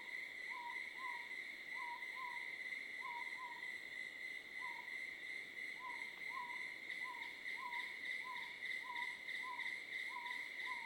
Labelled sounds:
Sao Tome Scops Owl (Otus hartlaubi)